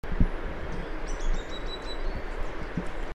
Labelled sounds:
Barred Becard (Pachyramphus versicolor)
- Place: Quebrada Honda, Chotas, Cajamarca, Peru
- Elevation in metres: 2700
- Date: 2008-08-14 07:13